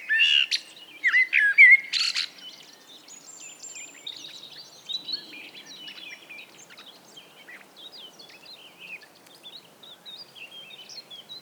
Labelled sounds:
Common Blackbird (Turdus merula)
- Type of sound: song